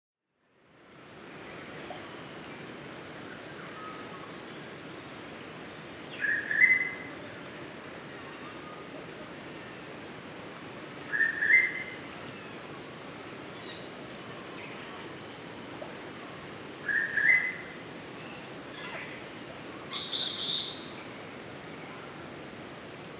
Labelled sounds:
Hooded Pitta (Pitta sordida)
- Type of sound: song
- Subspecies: novaeguineae
- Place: Warador River, Batanta, West Papua, Indonesia
- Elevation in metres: 20
- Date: 2019-08-19 09:30